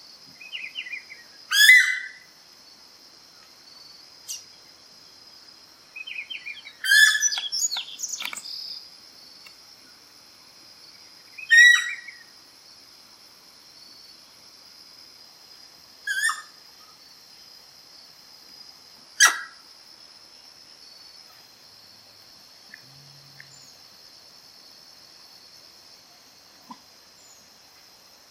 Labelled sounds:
Giant Wood Rail (Aramides ypecaha)
- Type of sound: call, duet, song
- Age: adult
- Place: Taquaral de Goiás, Taquaral de Goiás, Goiás, Brazil
- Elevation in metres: 750
- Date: 2022-03-03 6:11